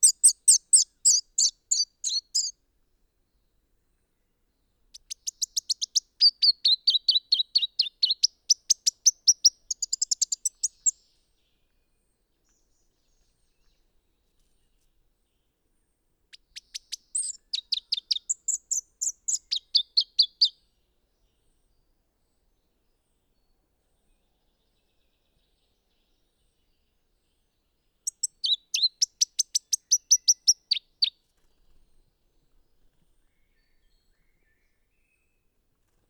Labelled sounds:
North Island Robin (Petroica longipes)
- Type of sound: song